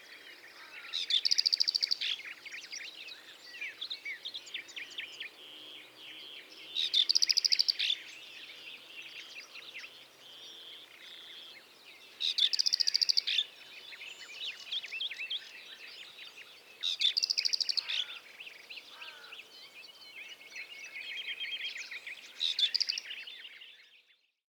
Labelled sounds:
Common Whitethroat (Curruca communis)